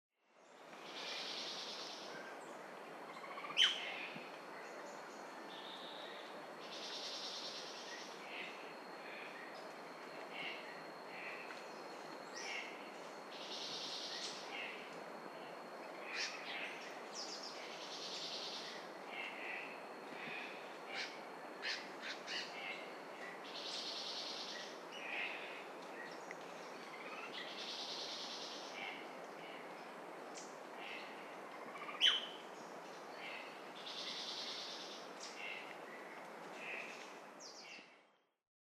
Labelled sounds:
Greyish Mourner (Rhytipterna simplex)
- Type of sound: song
- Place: Ubatuba, SP. Corcovado, Brazil
- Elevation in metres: 20
- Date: 2015-07-21 09:30